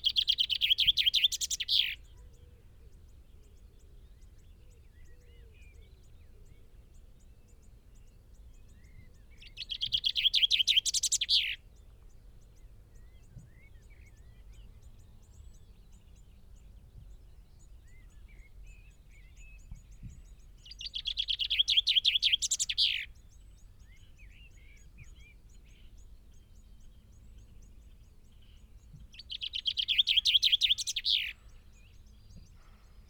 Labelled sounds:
Common Chaffinch (Fringilla coelebs)
- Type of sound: song